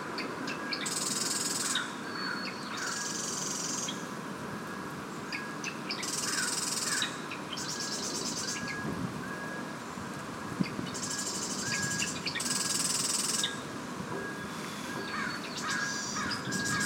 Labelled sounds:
Marsh Wren (Cistothorus palustris)